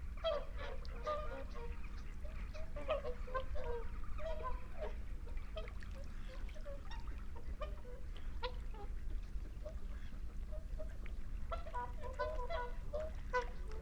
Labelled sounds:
Whooper Swan (Cygnus cygnus)